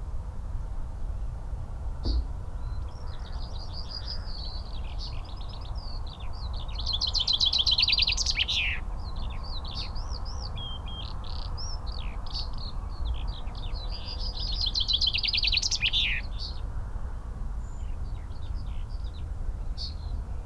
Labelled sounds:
Common Chaffinch (Fringilla coelebs)
- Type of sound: song